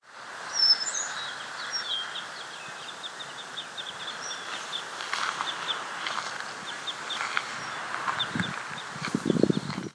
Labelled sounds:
Red Crossbill (Loxia curvirostra)
- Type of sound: flight call
- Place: The Arboretum at Flagstaff, United States
- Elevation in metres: 2200
- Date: 2017-06-05 09:55
- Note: Also might include Type 3? eBird checklist